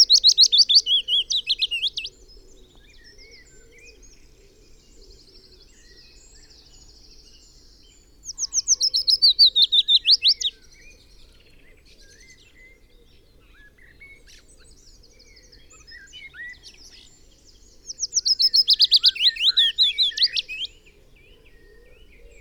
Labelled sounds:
Willow Warbler (Phylloscopus trochilus)
- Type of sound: song